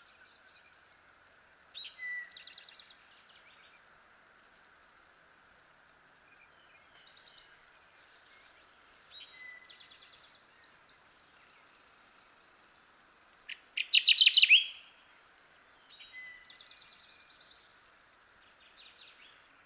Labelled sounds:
Kirtland's Warbler (Setophaga kirtlandii)
- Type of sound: song